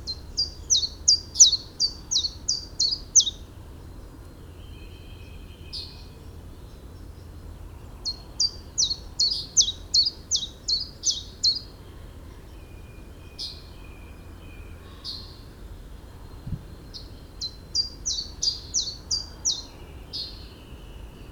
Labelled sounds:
Common Chiffchaff (Phylloscopus collybita)
- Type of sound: song